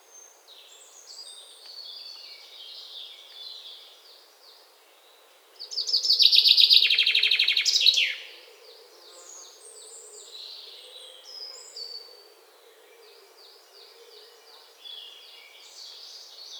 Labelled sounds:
Common Chaffinch (Fringilla coelebs)